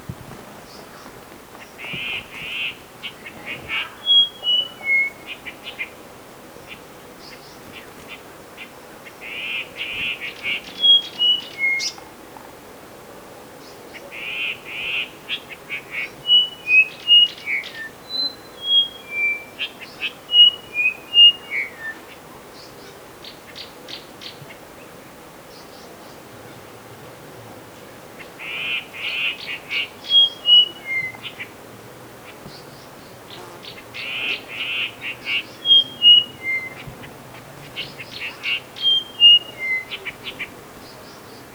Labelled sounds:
Brown-throated Wattle-eye (Platysteira cyanea)
- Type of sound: call, song
- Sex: female, male
- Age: adult
- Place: Acacia Camp, Ololaimutiek Village, Kenya
- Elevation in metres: 1900
- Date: 2023-06-09 15:00